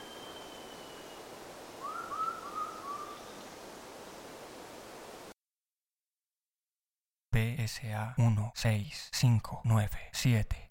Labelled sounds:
Rufous-bellied Nighthawk (Lurocalis rufiventris)
- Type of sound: song
- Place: Huila, San Agustín, Reserva Los Yalcones, El Palmar. Interfluvio Quebrada El Palmar - Rio Balseros, Colombia
- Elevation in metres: 2500
- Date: 2005-08-15